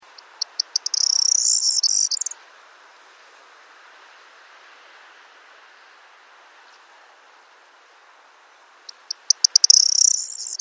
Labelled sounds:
Corn Bunting (Emberiza calandra)
- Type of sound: song
- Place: Timoneda d'Alfés, Lleida, Catalonia, Spain
- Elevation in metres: 190
- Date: 2013-03-25 09:35
- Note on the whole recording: Perched on an almond tree on the edge of a cereal crop